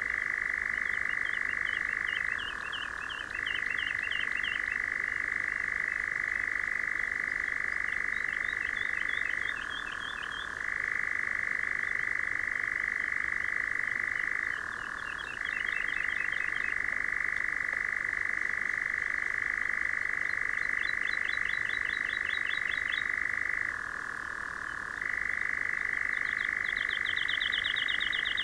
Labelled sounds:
European Nightjar (Caprimulgus europaeus)
- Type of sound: song